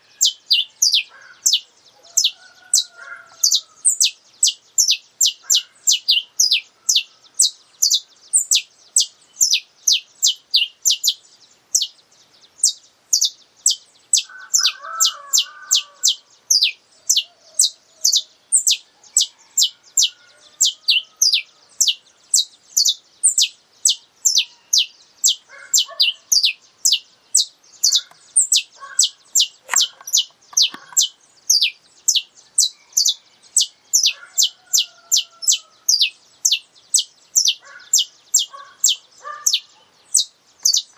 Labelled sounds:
Saffron Finch (Sicalis flaveola)
- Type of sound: song